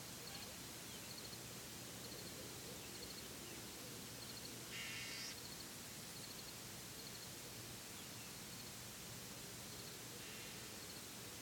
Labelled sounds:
Trumpeter Finch (Bucanetes githagineus)
- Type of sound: flight call, nocturnal flight call, song
- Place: Province de Boulemane, Fès-Meknès, Morocco
- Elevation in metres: 950
- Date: 2020-06-03 05:00